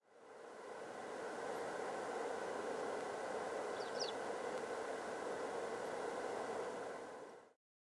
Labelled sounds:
Eurasian Skylark (Alauda arvensis)
- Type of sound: nocturnal flight call
- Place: Landsort, Nynäshamn Municipality, Stockholms län, Sweden
- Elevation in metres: 10
- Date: 2021-05-11 01:30